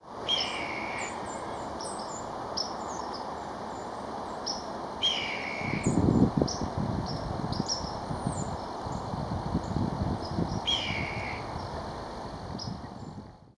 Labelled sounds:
Blue Jay (Cyanocitta cristata)
- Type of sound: call
- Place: William Kain Park/Lake Redman, York County, Pennsylvania, United States
- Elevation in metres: 150
- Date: 2016-11-12 15:25
- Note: Unconvincing impression of a Red-tailed Hawk. Needs practice